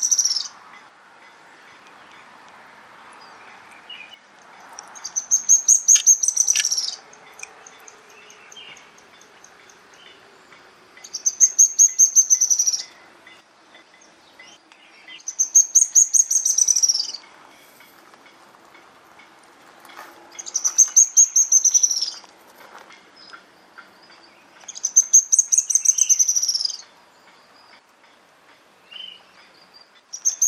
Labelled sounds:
Grey-headed Spinetail (Cranioleuca semicinerea)